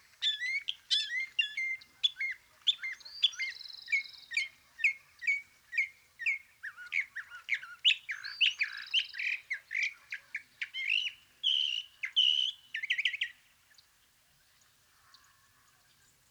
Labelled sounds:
Northern Mockingbird (Mimus polyglottos)